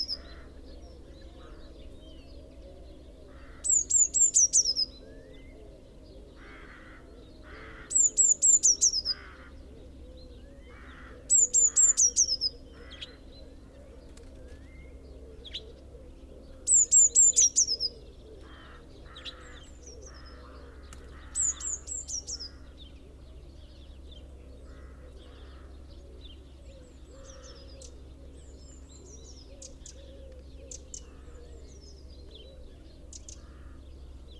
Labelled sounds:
Eurasian Blue Tit (Cyanistes caeruleus)
- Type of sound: song